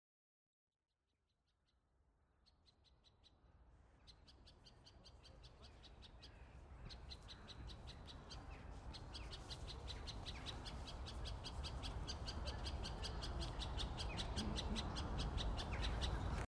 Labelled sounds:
Middle Spotted Woodpecker (Dendrocoptes medius)
- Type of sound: flight call
- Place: Vingio parko Tiltas (near Vilnius), Vilniaus miesto savivaldybė, Vilniaus apskritis, Lithuania
- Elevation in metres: 90
- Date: 2019-02-24 17:22